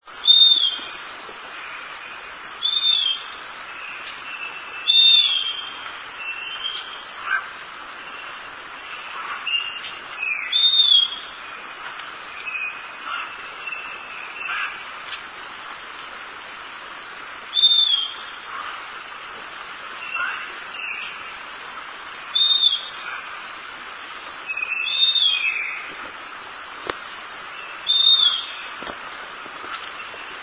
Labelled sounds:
Tawny-faced Gnatwren (Microbates cinereiventris)
- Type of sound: song
- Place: Colombia Huina, Bahia Solano, Chocó, Colombia
- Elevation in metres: 2
- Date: 2009-10-24 6:30